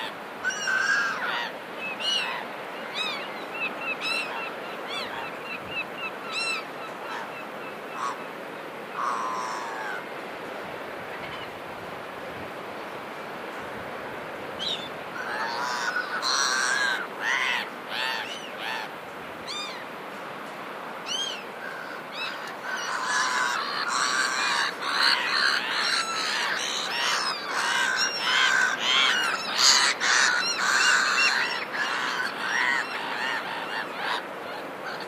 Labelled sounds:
Black-headed Gull (Chroicocephalus ridibundus)
- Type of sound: call